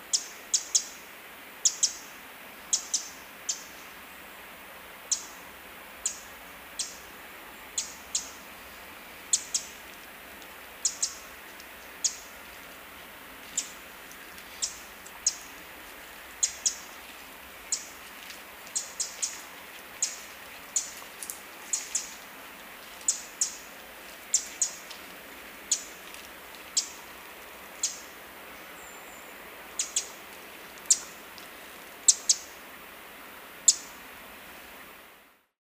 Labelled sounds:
Pacific Wren (Troglodytes pacificus)
- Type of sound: call